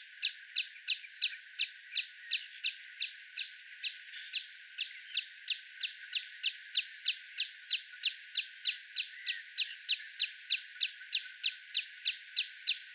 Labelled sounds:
Wood Sandpiper (Tringa glareola)
- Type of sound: alarm call